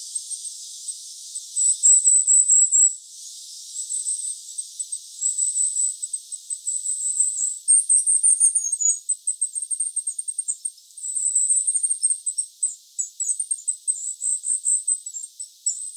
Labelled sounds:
Goldcrest (Regulus regulus)
- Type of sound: call